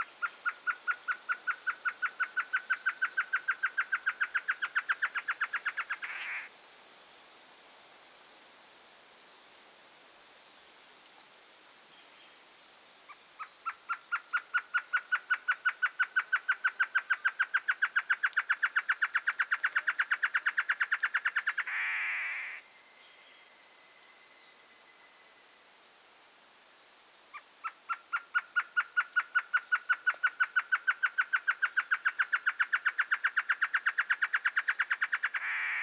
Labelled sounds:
Great Antshrike (Taraba major)
- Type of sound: song